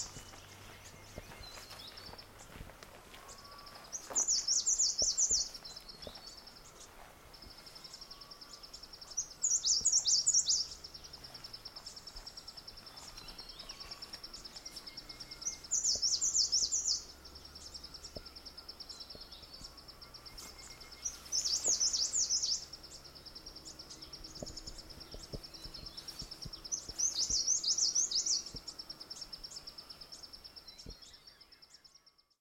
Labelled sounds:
Blyth's Leaf Warbler (Phylloscopus reguloides)